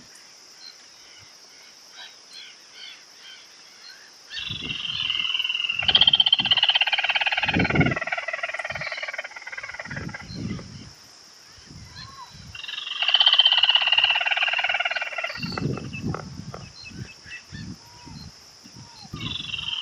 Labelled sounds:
Grey-breasted Crake (Laterallus exilis)
- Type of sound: song